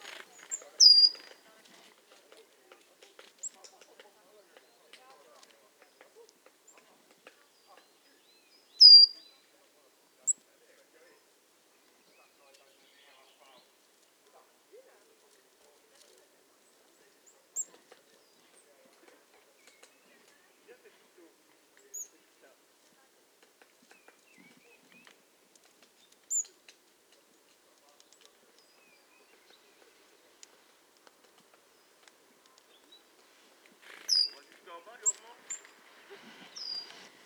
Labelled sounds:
Coal Tit (Periparus ater)
- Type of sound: alarm call
- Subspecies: sardus
- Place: Quenza, Corse-du-Sud, Corse, France
- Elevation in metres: 1200
- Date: 2019-04-06 07:00